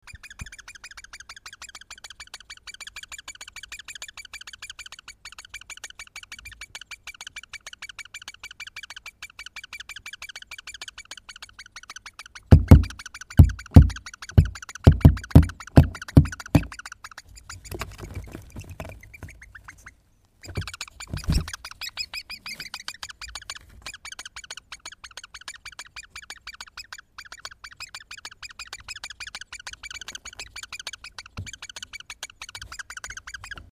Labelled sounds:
Great Spotted Woodpecker (Dendrocopos major)
- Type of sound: beggingcalls
- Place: Collinistrasse, Mannheim, Germany
- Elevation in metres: 97
- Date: 2010-05-22 8:00